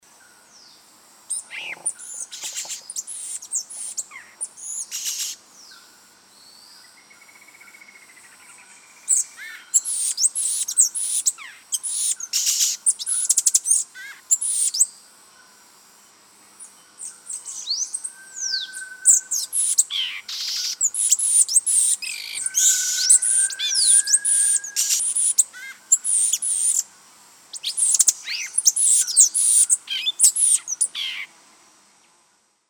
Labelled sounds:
Violaceous Euphonia (Euphonia violacea)
- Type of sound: imitation, song
- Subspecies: aurantiicollis
- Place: Camamu, BA. Near Orojó, Brazil
- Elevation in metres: 50
- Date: 2001-11-04 08:58
- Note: Humid forest near Oroj—. Male